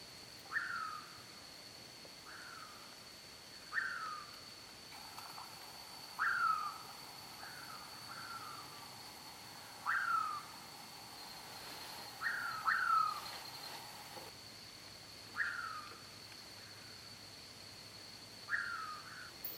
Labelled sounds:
Ocellated Poorwill (Nyctiphrynus ocellatus)
- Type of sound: song
- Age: adult
- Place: Parque Estadual Altamiro de Moura Pacheco, Goianápolis, Goiás, Brazil
- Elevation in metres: 800
- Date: 2023-02-05 5:18
- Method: in the hand